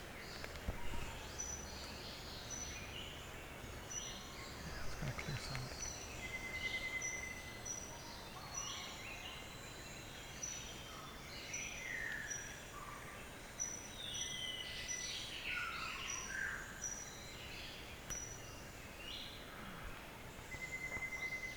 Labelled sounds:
Pale-legged Leaf Warbler (Phylloscopus tenellipes)
- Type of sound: call